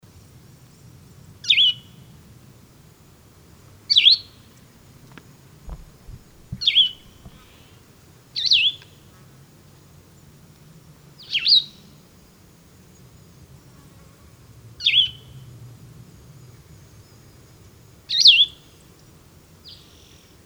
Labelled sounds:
Cassin's Vireo (Vireo cassinii)
- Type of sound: song
- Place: Chimney Creek Campground, Tulare County, California, United States
- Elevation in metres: 1700
- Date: 2012-05-09 08:00